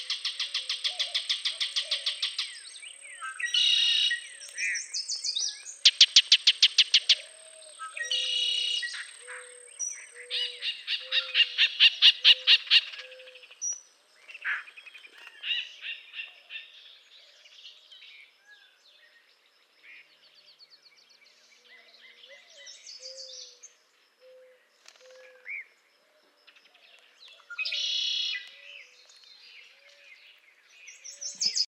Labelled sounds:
Red-winged Blackbird (Agelaius phoeniceus)